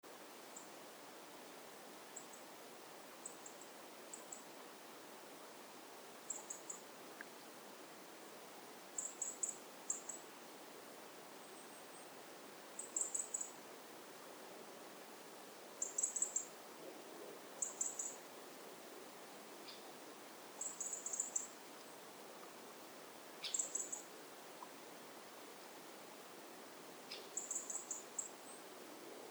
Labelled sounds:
European Robin (Erithacus rubecula)
- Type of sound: call
- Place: Bobingen / Schwettinger -in Bayern, Germany
- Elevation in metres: 516
- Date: 2018-11-09